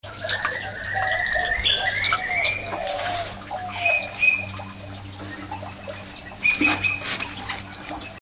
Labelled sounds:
Eurasian Whimbrel (Numenius phaeopus)
- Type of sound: call, song
- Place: La Ensenada, Costa Rica
- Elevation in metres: 10
- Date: 2014-01-15 08:00